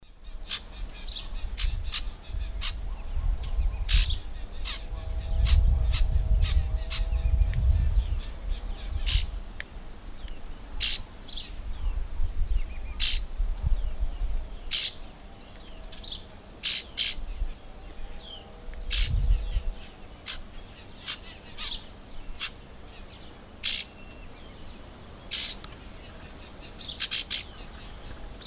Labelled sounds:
African Reed Warbler (Acrocephalus baeticatus)
- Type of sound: alarm call
- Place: Graaff Reinet, Eastern Cape, South Africa
- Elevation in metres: 1400
- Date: 2014-02-06 09:30
- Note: Two birds seen, one with food item in bill-both behaving in an agitated way